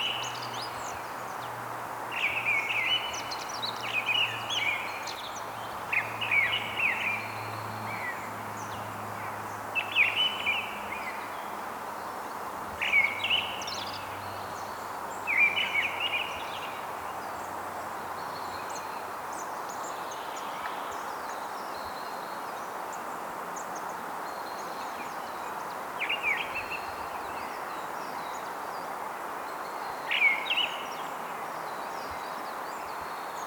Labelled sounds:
Mistle Thrush (Turdus viscivorus)
- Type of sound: song